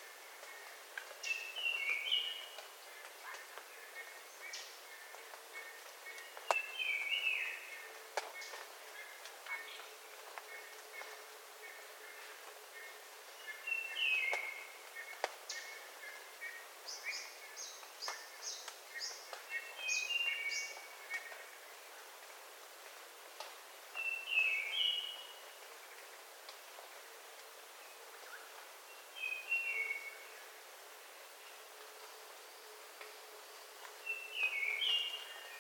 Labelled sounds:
Olive-flanked Ground Robin (Cossypha anomala)
- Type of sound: song